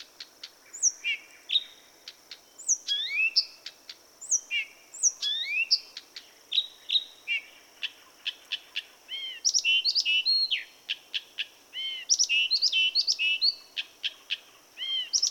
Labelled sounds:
Blyth's Reed Warbler (Acrocephalus dumetorum)